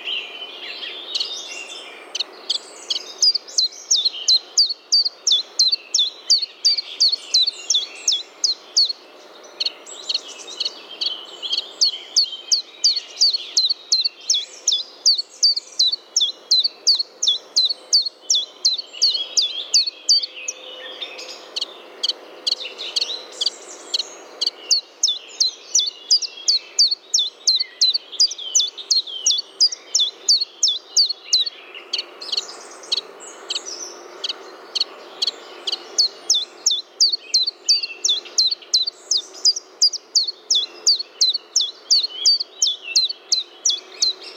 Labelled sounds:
Common Chiffchaff (Phylloscopus collybita)